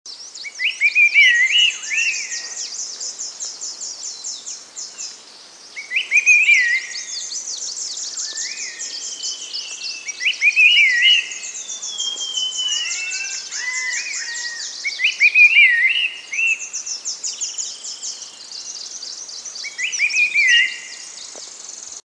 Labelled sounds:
Brown-capped Laughingthrush (Trochalopteron austeni)
- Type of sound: song
- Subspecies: victoriae
- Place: Mindat, Chin State, Myanmar
- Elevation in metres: 2600
- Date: 2018-04-02 07:30